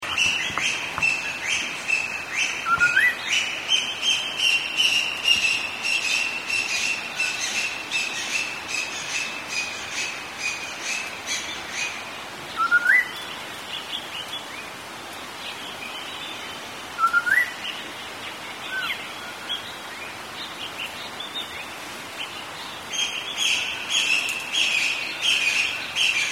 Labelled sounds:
Chinese Bamboo Partridge (Bambusicola thoracicus)
- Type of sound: song
- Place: Jiuliushan NR, Jiangxi, China
- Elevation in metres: 400
- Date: 2016-01-08 08:00